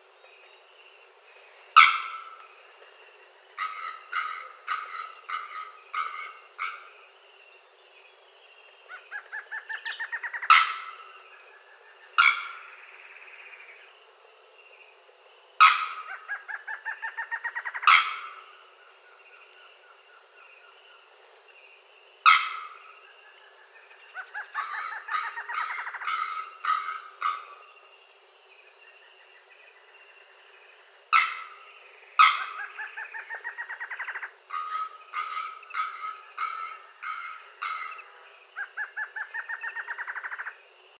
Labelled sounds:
Bearded Bellbird (Procnias averano)
- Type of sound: song